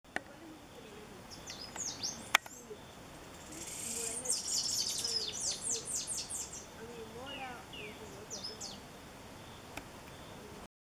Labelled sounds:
Yellow-headed Brushfinch (Atlapetes flaviceps)
- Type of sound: alarm call, flight call, song
- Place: DMI Agualinda, Apia, Risaralda, Colombia
- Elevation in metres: 2100
- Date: 2013-07-01 13:00